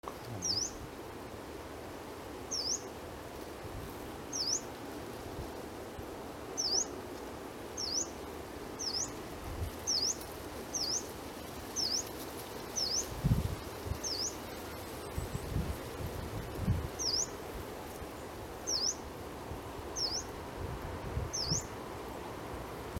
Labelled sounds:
Yellow-browed Warbler (Phylloscopus inornatus)
- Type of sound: call
- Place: Snab Point, Cresswell, Northumberland, England, United Kingdom
- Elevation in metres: 10
- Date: 2017-10-23 14:00